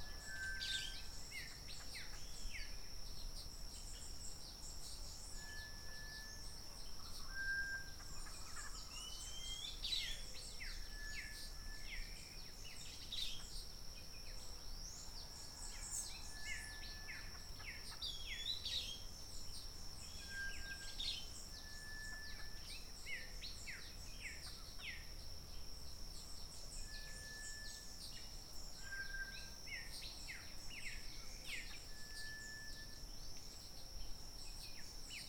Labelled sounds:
Cinereous Tinamou (Crypturellus cinereus)
- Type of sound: song